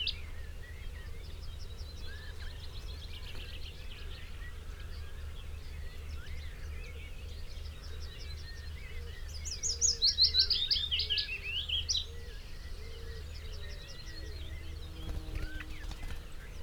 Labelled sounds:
Willow Warbler (Phylloscopus trochilus)
- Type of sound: song